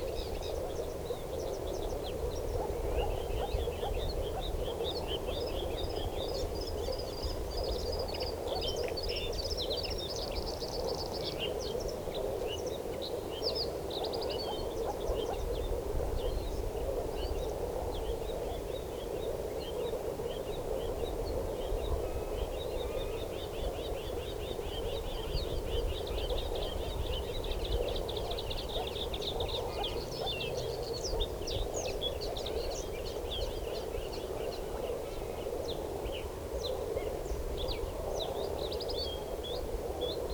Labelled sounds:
Bluethroat (Luscinia svecica)
- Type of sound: song